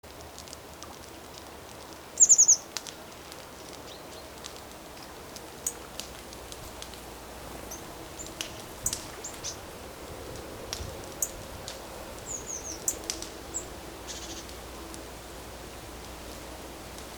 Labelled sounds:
Eurasian Blue Tit (Cyanistes caeruleus)
- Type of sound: call
- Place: Kharabalinskiy rayon, Astrakhanskaya oblast', Russian Federation
- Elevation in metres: -20
- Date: 2016-10-15 08:00